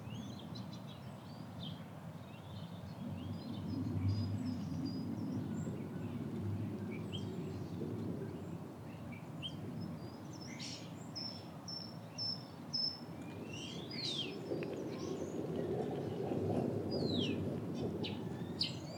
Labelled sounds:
Short-toed Treecreeper (Certhia brachydactyla)